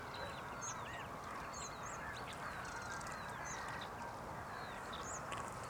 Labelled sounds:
Hawfinch (Coccothraustes coccothraustes)
- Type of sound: flight call
- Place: Wijk bij Duurstede, Wijk bij Duurstede, Utrecht, Netherlands
- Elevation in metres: 4
- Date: 2021-10-09 8:00